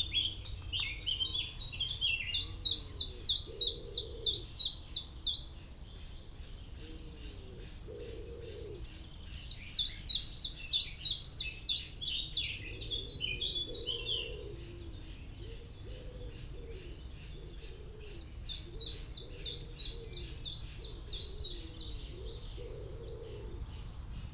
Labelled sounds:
Common Chiffchaff (Phylloscopus collybita)
- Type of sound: song